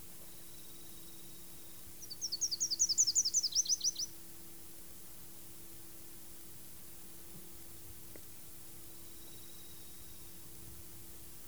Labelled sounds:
Nashville Warbler (Leiothlypis ruficapilla)
- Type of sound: song